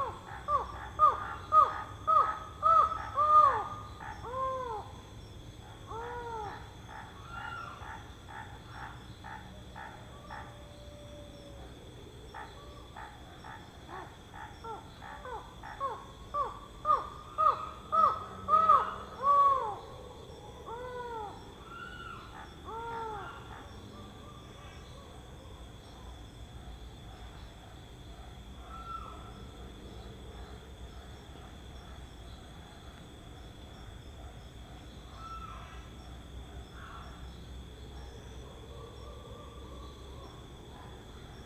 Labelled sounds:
Collared Forest Falcon (Micrastur semitorquatus)